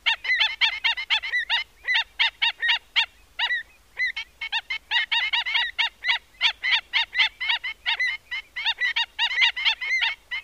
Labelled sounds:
Black-winged Stilt (Himantopus himantopus)
- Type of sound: call